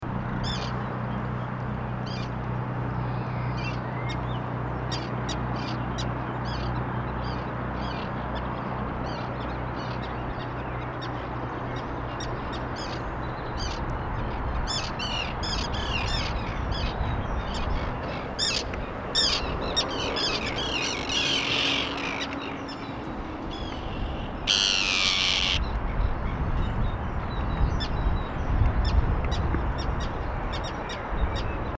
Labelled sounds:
Common Tern (Sterna hirundo)
- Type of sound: call
- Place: East India Dock Basin, London, United Kingdom
- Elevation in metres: 0
- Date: 2013-05-04 09:00